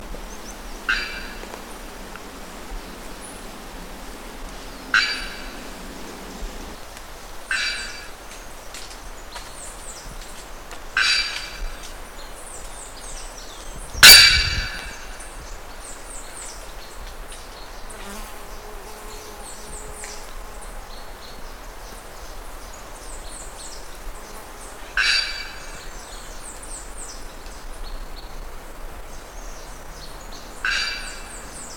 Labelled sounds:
Bearded Bellbird (Procnias averano)
- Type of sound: song
- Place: Upper escalera, Bolivar, Venezuela
- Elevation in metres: 1000
- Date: 1994-10-20 09:00
- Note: ID certainty 100%. (Archiv. tape 13 side A track 24 seq. A)